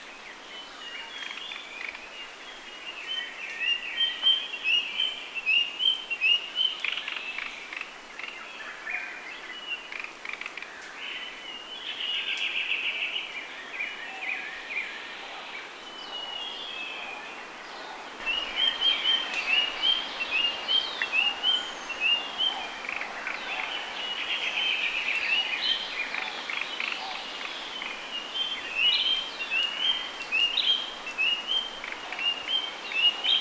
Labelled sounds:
White-starred Robin (Pogonocichla stellata)